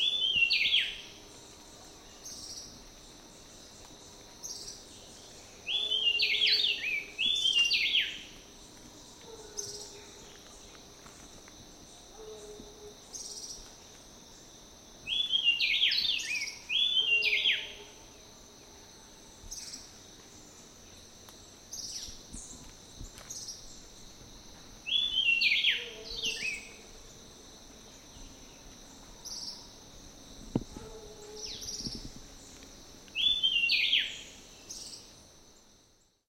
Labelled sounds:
Rufous-breasted Wren (Pheugopedius rutilus)
- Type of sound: song